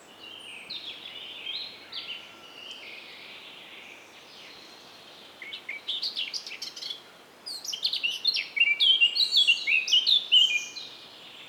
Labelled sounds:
Eurasian Blackcap (Sylvia atricapilla)
- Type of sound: song